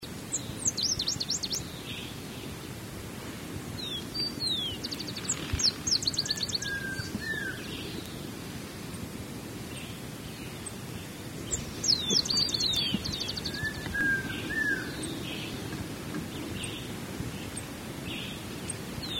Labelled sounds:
Bay-crowned Brushfinch (Atlapetes seebohmi)
- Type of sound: song
- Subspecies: simonsi
- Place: Loja: 2 km E Cariamanga, Ecuador
- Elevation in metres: 2300
- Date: 1991-04-09 06:05